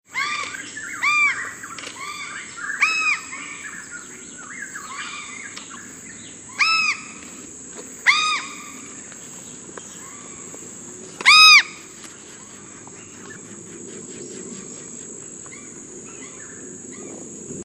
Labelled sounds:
Grey Crow (Corvus tristis)
- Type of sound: call
- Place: Jalan Korea, near Nimbokrang Village, Papua, New Guinea, Indonesia
- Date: 2009-07-14